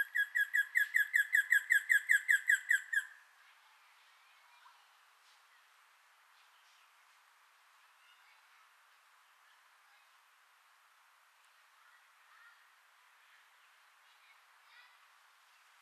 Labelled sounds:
Buff-throated Woodcreeper (Xiphorhynchus guttatus)